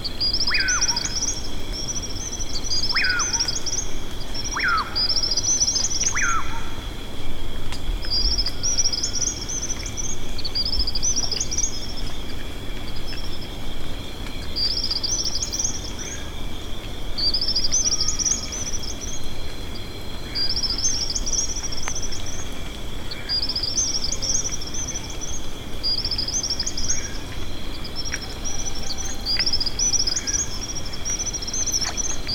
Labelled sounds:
Tropical Kingbird (Tyrannus melancholicus)
- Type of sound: dawn song